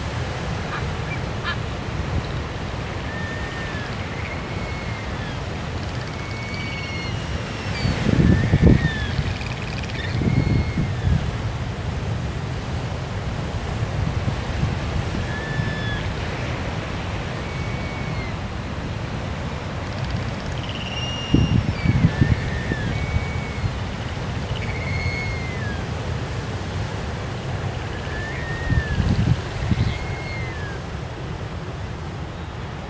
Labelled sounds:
Swallow-tailed Gull (Creagrus furcatus)
- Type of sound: call
- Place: Espanola, Galápagos Islands, Ecuador
- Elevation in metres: 10
- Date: 2018-11-10 09:30